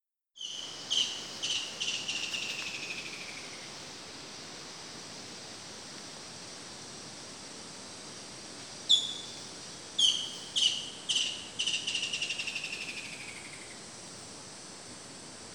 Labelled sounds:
Mangrove Kingfisher (Halcyon senegaloides)
- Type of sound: song
- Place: Pemba Island (near Konde), Micheweni, Pemba North Region, Tanzania
- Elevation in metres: 30
- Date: 2021-02-24 10:17